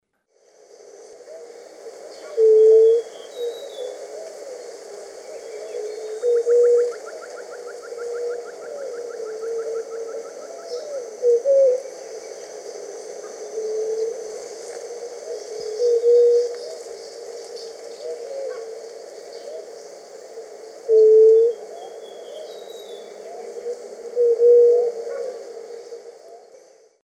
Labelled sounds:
White-tipped Dove (Leptotila verreauxi)
- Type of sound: song
- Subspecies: decolor
- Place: Guayas: Cerro Blanco, Ecuador
- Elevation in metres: 300